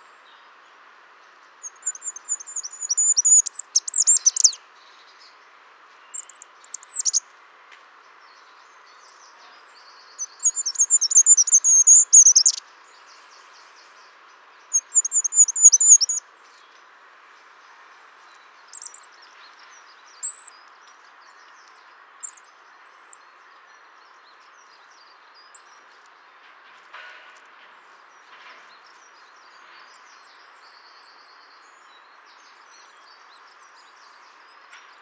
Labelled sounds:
Goldcrest (Regulus regulus)
- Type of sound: song